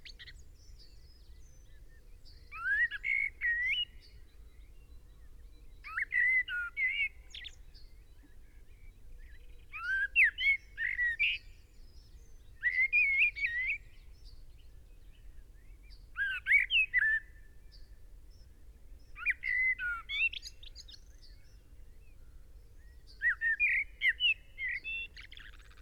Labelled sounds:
Common Blackbird (Turdus merula)
- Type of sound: song